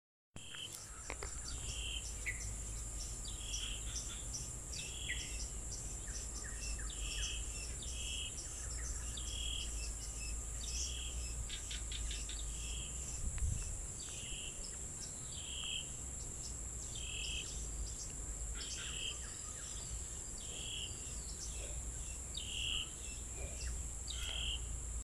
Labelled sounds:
Dark-necked Tailorbird (Orthotomus atrogularis)
- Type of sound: call
- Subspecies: atrogularis
- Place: MJC Forest edge, Bahagian Kuching, Sarawak, Malaysia
- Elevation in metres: 10
- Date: 2018-05-30 08:35
- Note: Unseen birds calling from trees. Low pitched vocalisations